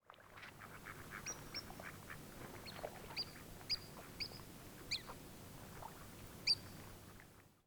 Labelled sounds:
Green Sandpiper (Tringa ochropus)
- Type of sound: flight call
- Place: Gmina Krzywiń (near Krzywiń), Powiat kościański, Wielkopolskie, Poland
- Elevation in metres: 70
- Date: 2021-08-12 01:30